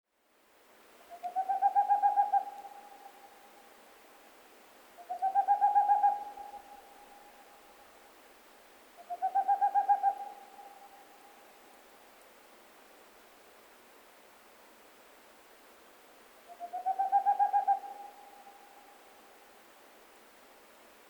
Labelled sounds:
Boreal Owl (Aegolius funereus)
- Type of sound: song
- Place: Gmina Krzynowłoga Mała (near Grabowo-Zawady), Przasnysz County, Masovian Voivodeship, Poland
- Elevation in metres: 190
- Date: 2014-03-29 21:00
- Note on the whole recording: Habitat: old pine forest